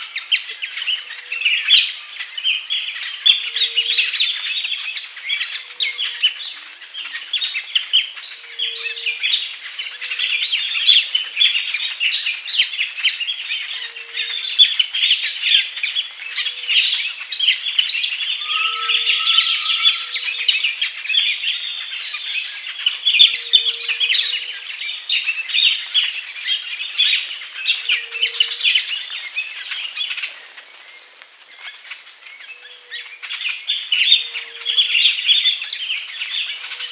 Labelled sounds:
Velvet-fronted Grackle (Lampropsar tanagrinus)
- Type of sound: call